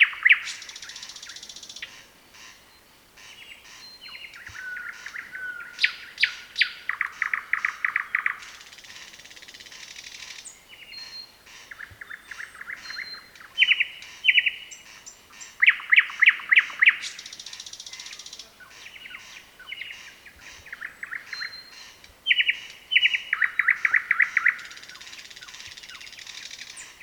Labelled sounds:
Thrush Nightingale (Luscinia luscinia)
- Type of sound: song